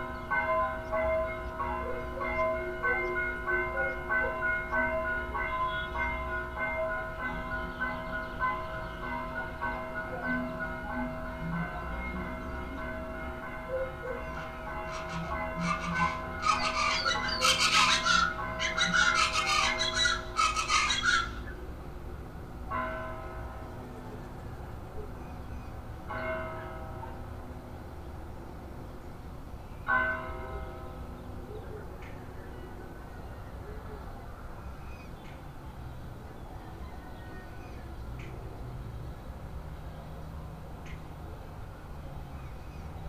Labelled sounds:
Plain Chachalaca (Ortalis vetula)
- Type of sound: song